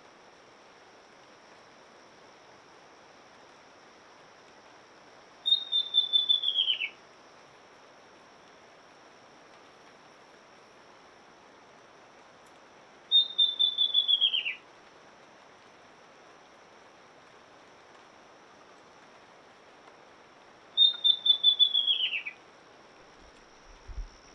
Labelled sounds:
Southern Chestnut-tailed Antbird (Sciaphylax hemimelaena)
- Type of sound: song